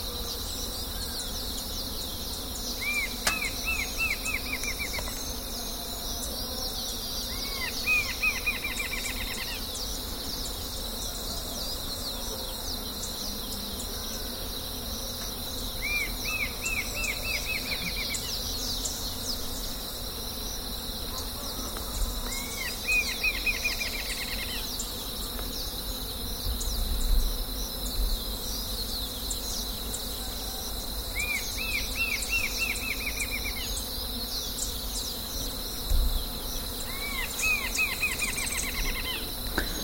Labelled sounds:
Rufous-capped Antshrike (Thamnophilus ruficapillus)
- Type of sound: song
- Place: Botelhos, Minas Gerais, Brazil
- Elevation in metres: 950
- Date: 2014-02-22 06:00